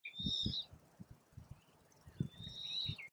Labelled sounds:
Eurasian Coot (Fulica atra)
- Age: juvenile
- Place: Geschinen, Goms, Wallis, Switzerland
- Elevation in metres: 1300
- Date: 2017-06-13 16:00